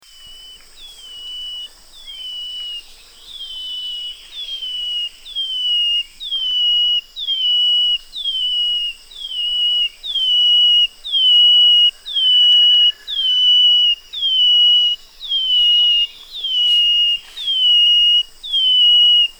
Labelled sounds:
Brown-headed Greenlet (Hylophilus brunneiceps)
- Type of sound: song
- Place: Colombia Mitu, Vaupes, Colombia
- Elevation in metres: 190
- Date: 2011-06-09 08:45